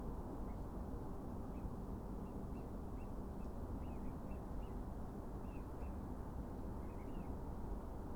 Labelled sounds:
Eurasian Wigeon (Mareca penelope)
- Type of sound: nocturnal flight call
- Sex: female, male
- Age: adult
- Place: Great Britain (near Huddersfield), West Yorkshire, England, United Kingdom
- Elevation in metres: 150
- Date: 2023-04-02 22:02